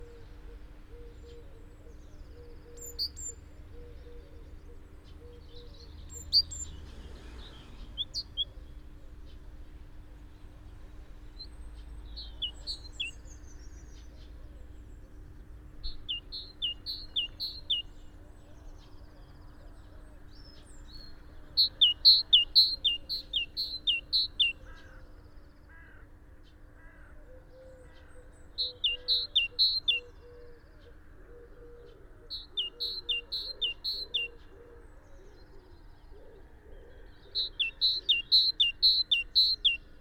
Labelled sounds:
Great Tit (Parus major)
- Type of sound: call, song
- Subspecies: newtoni
- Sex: male
- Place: Great Britain (near Helperthorpe), North Yorkshire, England, United Kingdom
- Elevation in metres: 80
- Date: 2019-02-11 07:45
- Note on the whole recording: Great tit call ... song ... not filtered ... parabolic ... background noise ... bird preening ... call change 0:14